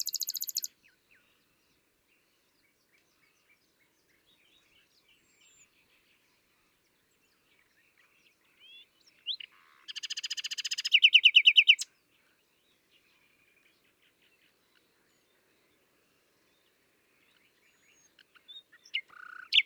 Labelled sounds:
Common Nightingale (Luscinia megarhynchos)
- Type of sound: song